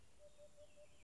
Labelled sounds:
Eurasian Hoopoe (Upupa epops)
- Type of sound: song
- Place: Verrone, Biella, Piedmont, Italy
- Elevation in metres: 260
- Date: 2014-05-30 09:00